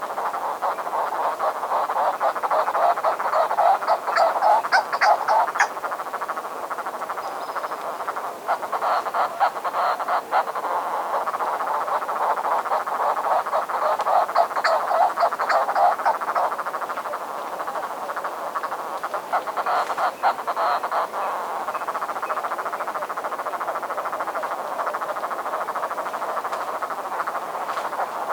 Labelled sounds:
Broad-billed Prion (Pachyptila vittata)
- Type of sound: song